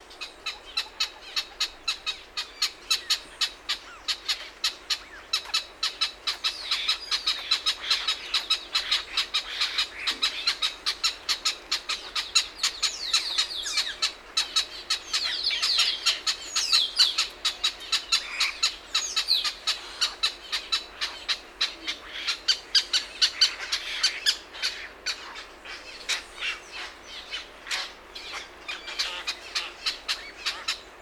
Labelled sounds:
Western Cattle Egret (Bubulcus ibis)
- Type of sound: begging call, hatchling or nestling
- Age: nestling
- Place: Castries, St Lucia
- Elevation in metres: 20
- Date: 1998-03-08 06:00